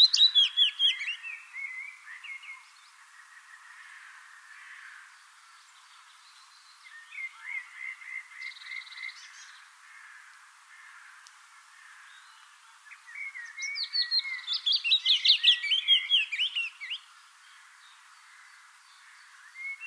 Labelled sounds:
Willow Warbler (Phylloscopus trochilus)
- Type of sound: song